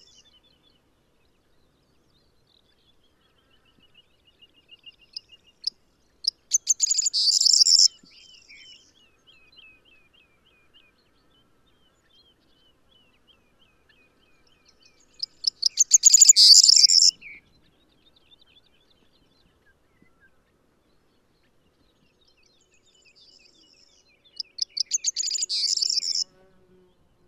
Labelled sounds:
Corn Bunting (Emberiza calandra)
- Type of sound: song